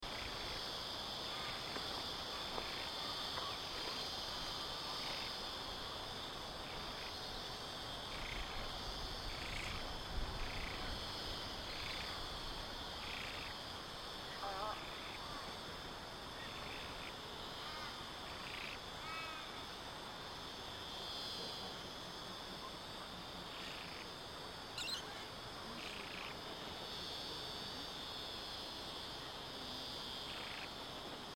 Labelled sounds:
Royal Spoonbill (Platalea regia)
- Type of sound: begging call
- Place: Shortland, New South Wales, Australia
- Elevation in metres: 0
- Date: 2016-12-20 11:30